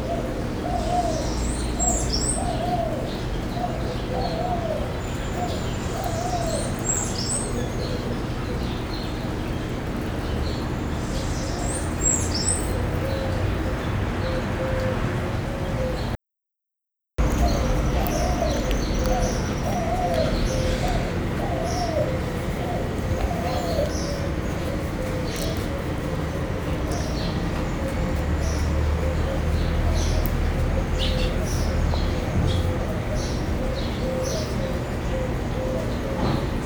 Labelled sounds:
Plain Pigeon (Patagioenas inornata)
- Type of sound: song